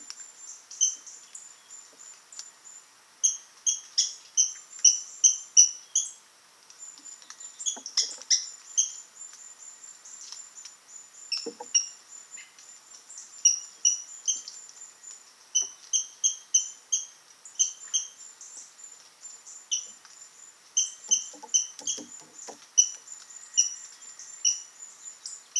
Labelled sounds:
Water Rail (Rallus aquaticus)